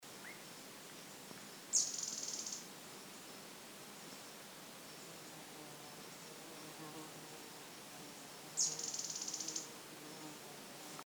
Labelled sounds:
Cinnamon Flycatcher (Pyrrhomyias cinnamomeus)
- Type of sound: song
- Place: Vía Antigua a Neiva, Mirador de los tucanes, Colombia
- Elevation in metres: 1300
- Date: 2019-11-22 15:30